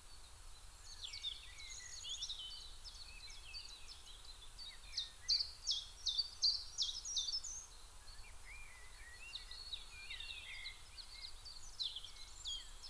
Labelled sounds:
Common Chiffchaff (Phylloscopus collybita)
- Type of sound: song